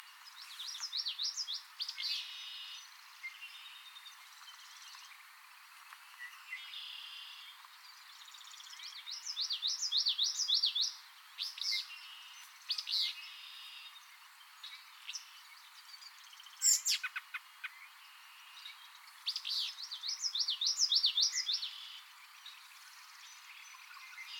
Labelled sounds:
Common Yellowthroat (Geothlypis trichas)
- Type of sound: call
- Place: Hawk Rise Sanctuary (near Linden), Union County, New Jersey, United States
- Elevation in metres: 0
- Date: 2022-06-01 07:30